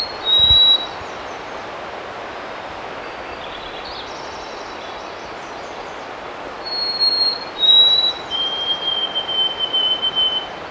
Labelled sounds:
White-throated Sparrow (Zonotrichia albicollis)